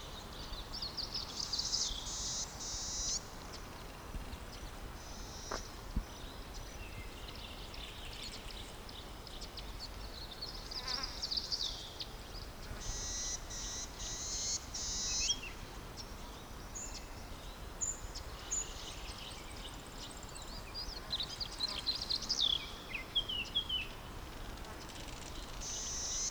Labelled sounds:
Cape Grassbird (Sphenoeacus afer)
- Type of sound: call